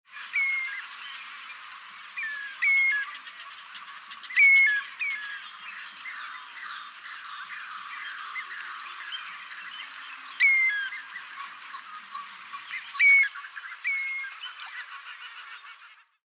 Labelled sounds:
Common Redshank (Tringa totanus)